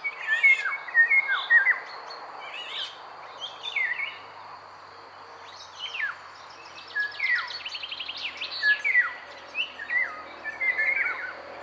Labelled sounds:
Eurasian Golden Oriole (Oriolus oriolus)